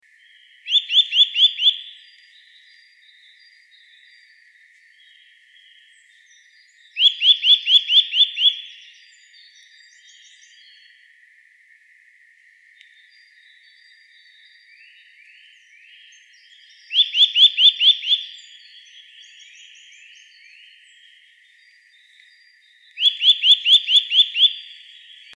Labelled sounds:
Eurasian Nuthatch (Sitta europaea)
- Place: AM Poland Jeżyce, Poznań, Wielkopolskie Voivodeship, Poland
- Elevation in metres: 68
- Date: 2012-03-03 6:00